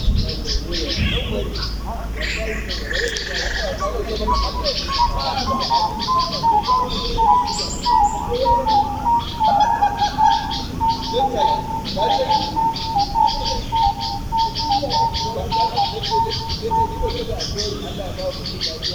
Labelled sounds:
Vieillot's Barbet (Lybius vieilloti)
- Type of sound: duet, song
- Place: University Campus, Maiduguri, Borno, Nigeria
- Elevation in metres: 340
- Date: 2020-09-17 11:30